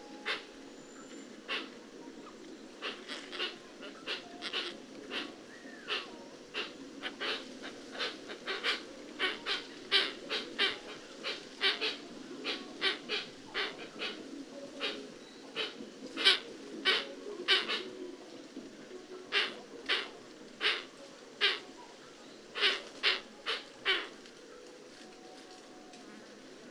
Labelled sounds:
Hoatzin (Opisthocomus hoazin)
- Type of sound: call